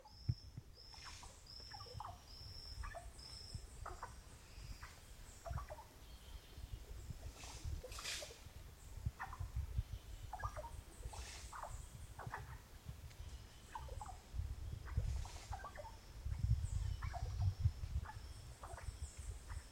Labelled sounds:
Chestnut-headed Oropendola (Psarocolius wagleri)
- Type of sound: call
- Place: Esmeraldas: Reserva Jatun Sacha de Bilsa, Ecuador
- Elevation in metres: 550
- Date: 2009-10-02 9:25